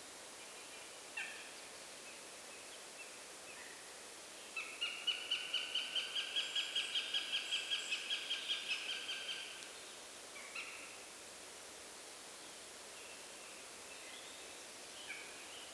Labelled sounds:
Northern Goshawk (Accipiter gentilis)
- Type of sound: song